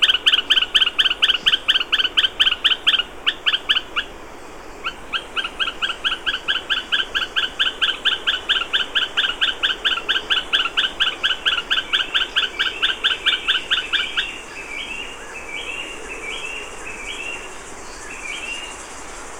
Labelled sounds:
Merida Tapaculo (Scytalopus meridanus)
- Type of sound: song